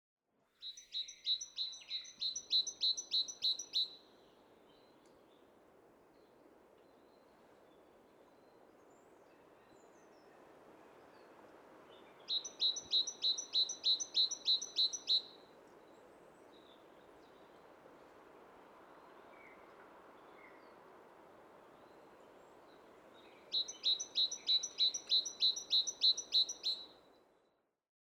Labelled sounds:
Great Tit (Parus major)
- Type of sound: song
- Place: Stange, Hedmark, Norway
- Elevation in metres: 150
- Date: 2016-05-02 15:36